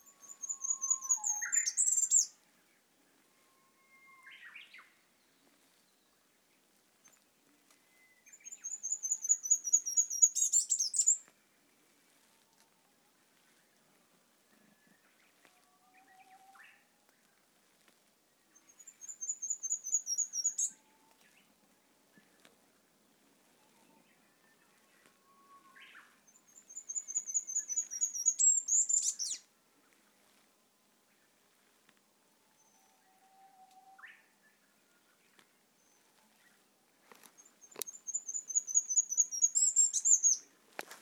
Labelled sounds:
Goldcrest (Regulus regulus)
- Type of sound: song